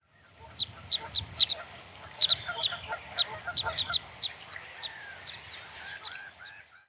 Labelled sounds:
Red Crossbill (Loxia curvirostra)
- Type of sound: flight call
- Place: Bådahällan, Umeå Municipality, Västerbotten County, Sweden
- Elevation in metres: 0
- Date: 2023-04-23 07:00